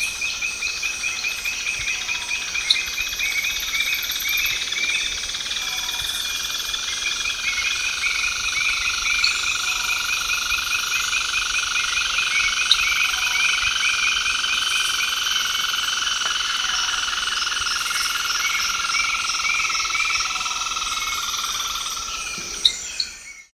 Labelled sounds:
Plain-brown Woodcreeper (Dendrocincla fuliginosa)
- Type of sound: song